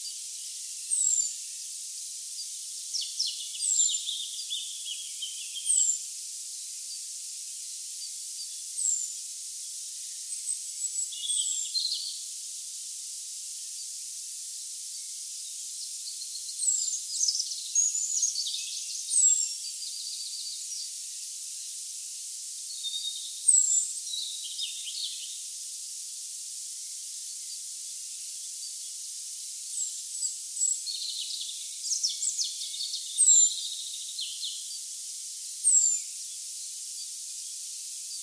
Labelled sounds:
European Robin (Erithacus rubecula)
- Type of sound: alarm call